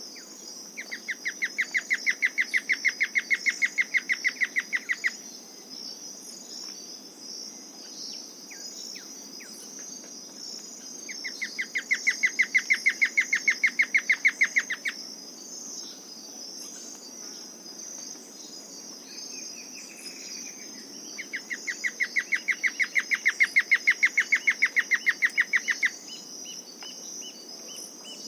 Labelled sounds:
Black-hooded Antwren (Formicivora erythronotos)
- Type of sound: song
- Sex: male
- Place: Paraty, Paraty, Rio de Janeiro, Brazil
- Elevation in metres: 30
- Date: 2015-12-10 16:50